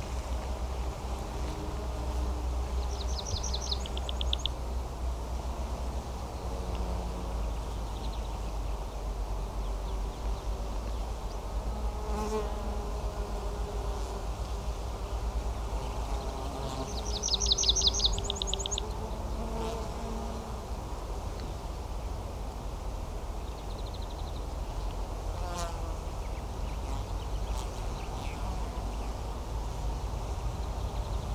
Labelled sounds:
Tree Pipit (Anthus trivialis)
- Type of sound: song